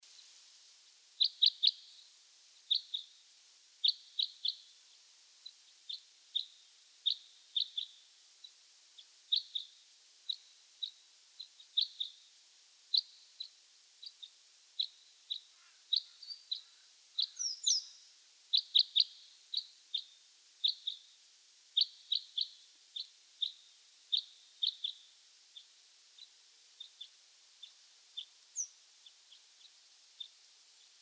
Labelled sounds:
Red Crossbill (Loxia curvirostra)
- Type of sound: flight call
- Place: Sallandse Heuvelrug, Nijverdal, Overijssel, Netherlands
- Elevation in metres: 30
- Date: 2013-11-06 10:00
- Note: C-Type